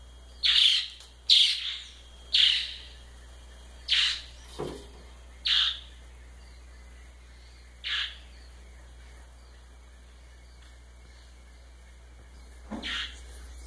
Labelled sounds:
Grey-breasted Martin (Progne chalybea)
- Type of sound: call
- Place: Cristalino Jungle Lodge, MT, Brazil
- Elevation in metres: 260
- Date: 2017-09-15 08:30
- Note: Birds investigating possible nesting areas around the lodge